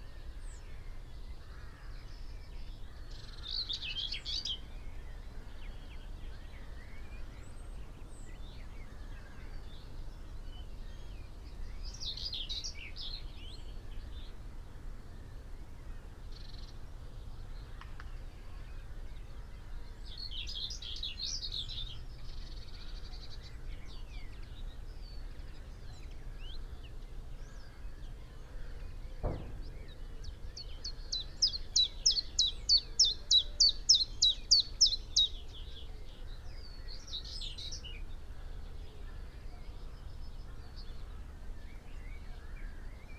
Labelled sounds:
Common Chiffchaff (Phylloscopus collybita)